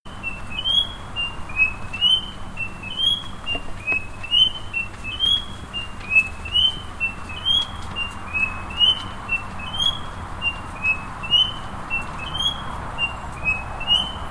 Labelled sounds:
White-browed Robin-Chat (Cossypha heuglini)
- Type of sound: song
- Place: Kitwe, Copperbelt, Zambia
- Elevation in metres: 1200
- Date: 2013-10-28 09:00
- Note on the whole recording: bird not seen, but this is a bird of a resident pair singing right here off and on over many days